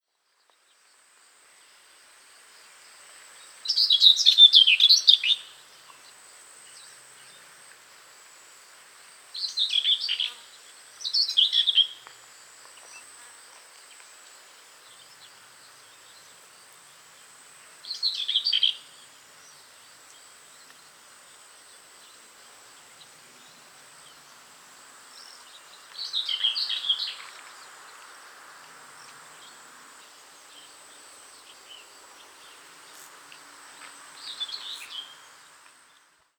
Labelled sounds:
Common Whitethroat (Curruca communis)
- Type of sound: song
- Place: Valli Grandi, Verona, Veneto, Italy
- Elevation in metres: 0
- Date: 2013-06-16 16:30